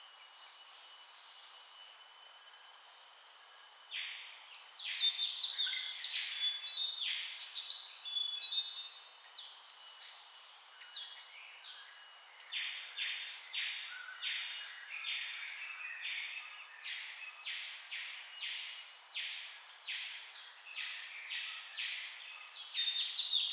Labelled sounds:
Blue-rumped Parrot (Psittinus cyanurus)
- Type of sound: call, song
- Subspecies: cyanurus
- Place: Bukit Timah Nature Reserve, Singapore
- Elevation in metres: 50
- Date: 2018-05-08 09:00